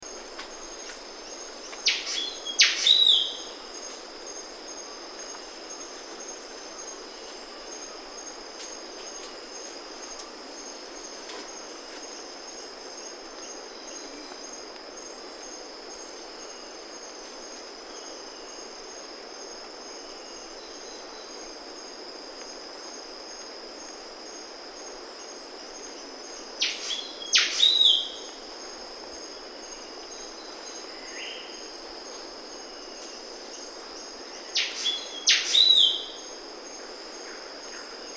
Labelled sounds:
Chestnut-backed Jewel-babbler (Ptilorrhoa castanonota)
- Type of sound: call
- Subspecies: gilliardi
- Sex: male
- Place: Selat Sagawin, Batanta, Raja Ampat, West Papua, Indonesia
- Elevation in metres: 230
- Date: 2013-07-31 10:23
- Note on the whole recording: Only the male was seen, however there were two birds present, presumably a pair - as far as I could ascertain, the male was the bird making the loud call on this track. Same bird as on XC163289, XC163290